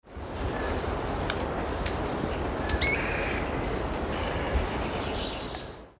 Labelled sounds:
Azara's Spinetail (Synallaxis azarae)
- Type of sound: call, song
- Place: Jujuy: 1 km N PN Calilegua: Bananal, Argentina
- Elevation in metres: 600
- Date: 2000-02-20 08:50
- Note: Tape ref. (B 214)